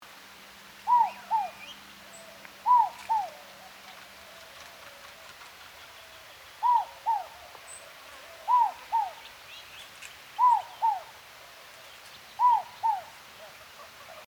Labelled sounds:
Inca Dove (Columbina inca)
- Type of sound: song
- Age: adult
- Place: Cibola Valley Conservation Area, La Paz County, Arizona, United States
- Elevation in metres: 80
- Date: 2020-04-27 06:30
- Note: About 10m away in planted cottonwood grove